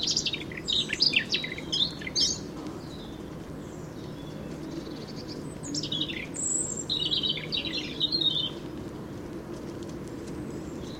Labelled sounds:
European Robin (Erithacus rubecula)
- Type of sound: song